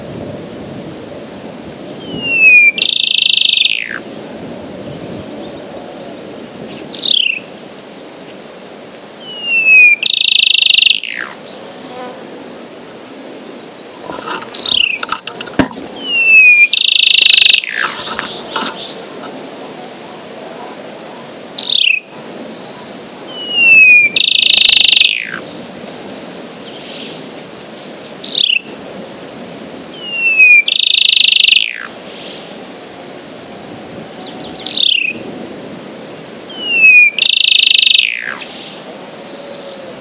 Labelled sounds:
African Rock Pipit (Anthus crenatus)
- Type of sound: call, song
- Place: Grootfontein rante, Middelburg, Eastern Cape, South Africa
- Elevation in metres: 1400
- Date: 2017-01-25 09:00
- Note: male giving song phrases and (new described) call notes. See Biological Observations 8: 10:1-3 (2017)